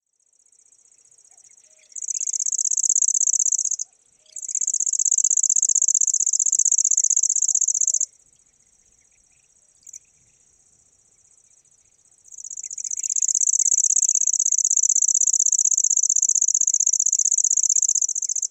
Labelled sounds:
Lanceolated Warbler (Locustella lanceolata)
- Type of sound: song
- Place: Muraviovka Park, Russian Federation
- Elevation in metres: 120
- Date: 2016-06-05 20:58